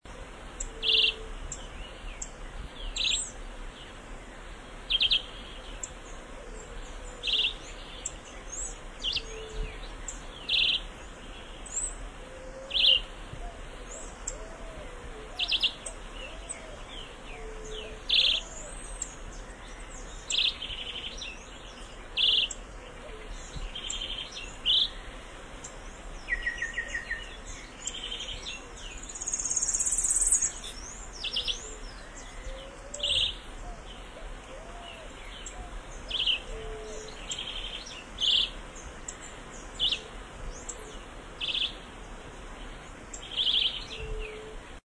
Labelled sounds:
Chivi Vireo (Vireo chivi)
- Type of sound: song
- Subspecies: chivi
- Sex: male
- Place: Parque P. Iberá, Mercedes Department, Corrientes, Argentina
- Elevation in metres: 70
- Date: 1999-09-10 09:00
- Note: Songs of a territorial male vireo in humid, marshy woodland. The date(early September) suggest an early migrant